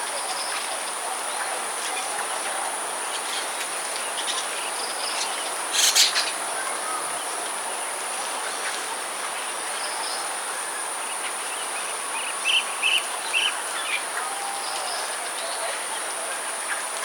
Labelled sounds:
Daurian Starling (Agropsar sturninus)
- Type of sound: call